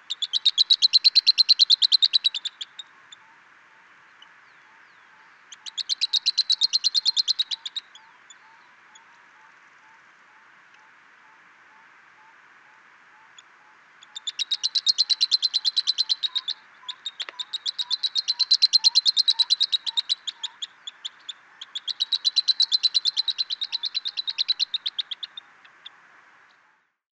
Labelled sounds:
Scale-throated Earthcreeper (Upucerthia dumetaria)
- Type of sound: song